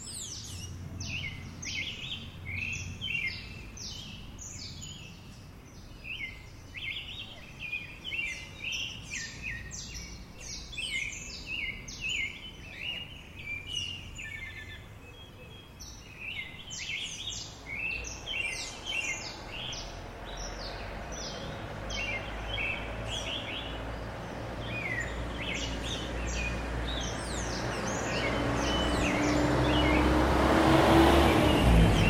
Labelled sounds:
Black-billed Thrush (Turdus ignobilis)
- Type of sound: dawn song